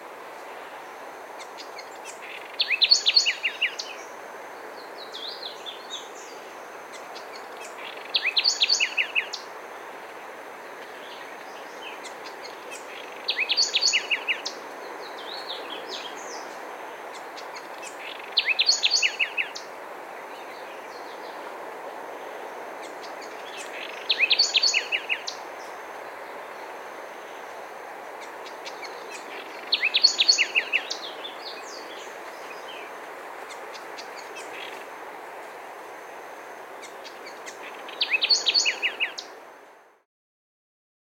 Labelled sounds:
House Wren (Troglodytes aedon)